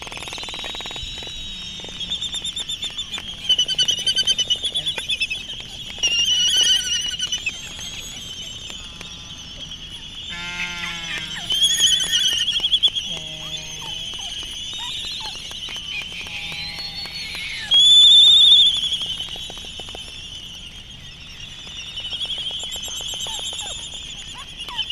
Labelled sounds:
Laysan Albatross (Phoebastria immutabilis)